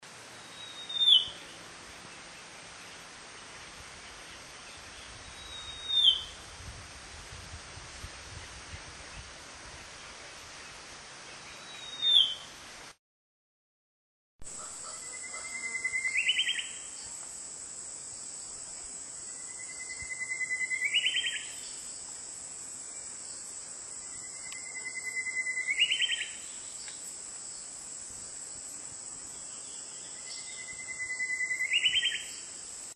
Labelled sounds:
Drab Whistler (Pachycephala griseonota)
- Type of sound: call
- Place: Foli, Halmahera, Indonesia
- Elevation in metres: 130
- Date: 2007-09-02